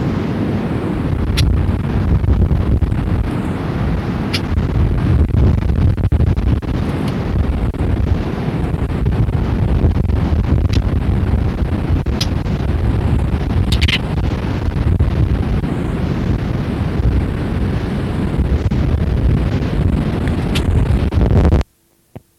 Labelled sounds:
Bokikokiko (Acrocephalus aequinoctialis)
- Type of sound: song